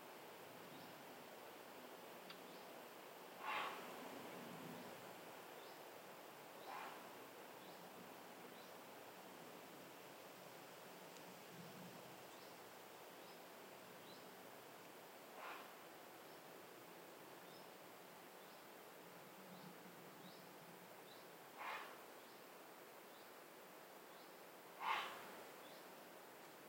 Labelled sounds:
Grey Heron (Ardea cinerea)
- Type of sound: call